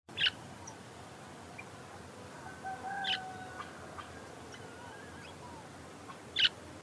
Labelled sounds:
Scaly-headed Parrot (Pionus maximiliani)
- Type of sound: flight call
- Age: adult
- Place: Patrocínio, Minas Gerais State, Brazil
- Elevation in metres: 950
- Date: 2021-06-10 09:00